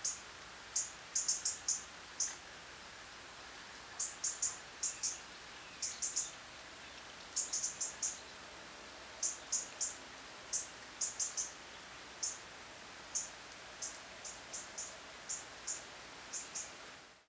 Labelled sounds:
European Robin (Erithacus rubecula)
- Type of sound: call